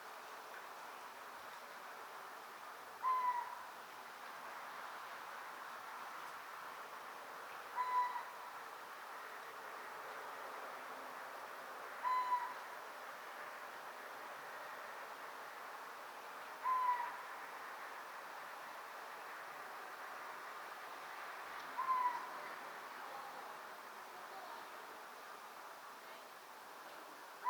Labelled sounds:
Little Owl (Athene noctua)
- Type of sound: song
- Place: Dumlupınar Mahallesi, Nilüfer, Bursa, Turkey
- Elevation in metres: 160
- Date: 2016-04-18 22:00